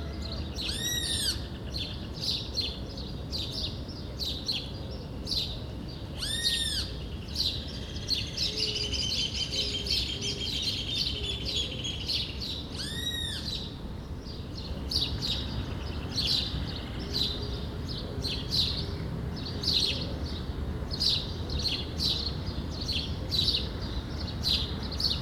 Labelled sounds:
House Sparrow (Passer domesticus)